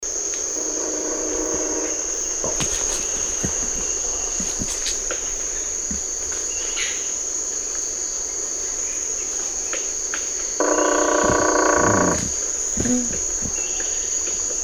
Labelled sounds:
Rufous-headed Woodpecker (Celeus spectabilis)
- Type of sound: drumming
- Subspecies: exsul
- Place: Villa Carmen Research Station, Peru
- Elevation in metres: 500
- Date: 2018-05-26 10:02